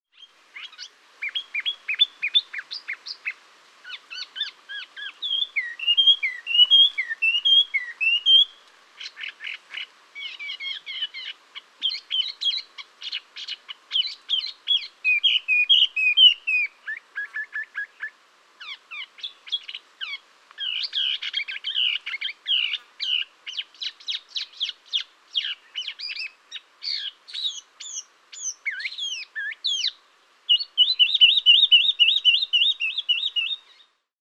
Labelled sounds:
Spot-throated Babbler (Pellorneum albiventre)
- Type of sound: song
- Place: Eagle Nest, Sessni area and lower, Arrunachal Pradesh, India
- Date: 2018-04-02 14:00